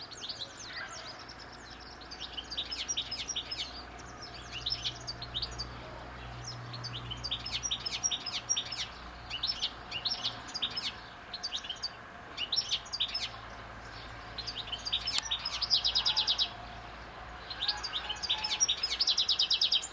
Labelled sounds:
European Goldfinch (Carduelis carduelis)
- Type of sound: song